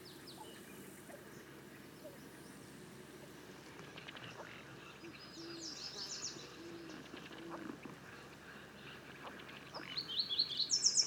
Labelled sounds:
Ruddy Duck (Oxyura jamaicensis)
- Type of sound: bubble display